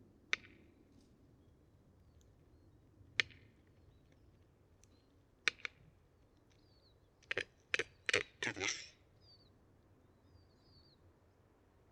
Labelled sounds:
Western Capercaillie (Tetrao urogallus)
- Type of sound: song